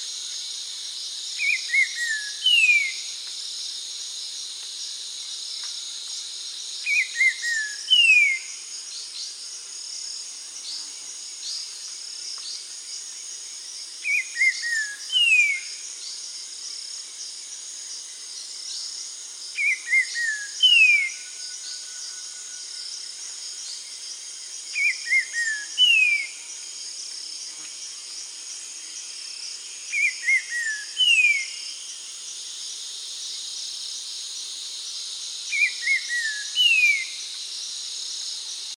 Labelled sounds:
Slate-colored Grosbeak (Saltator grossus)
- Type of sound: song